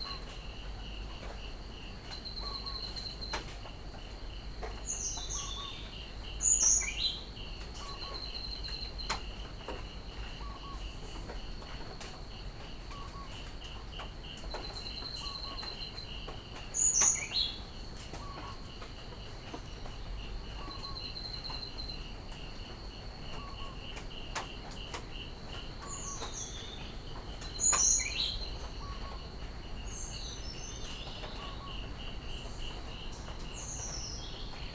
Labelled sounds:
Zebra Dove (Geopelia striata)
- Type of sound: call